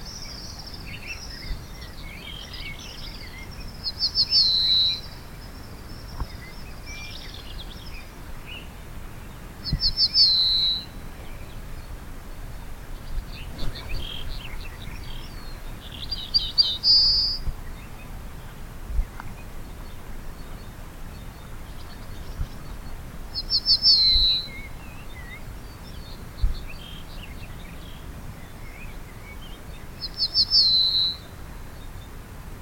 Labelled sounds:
Cretzschmar's Bunting (Emberiza caesia)
- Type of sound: song